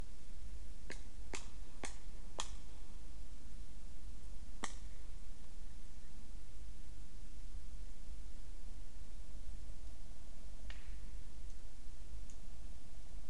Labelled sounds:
European Nightjar (Caprimulgus europaeus)
- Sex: male
- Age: adult
- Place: Bishops Wood, near Chipnall, Shropshire/Staffordshire, England, United Kingdom
- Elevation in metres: 140
- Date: 2020-06-01 03:00
- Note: Wing clap (display)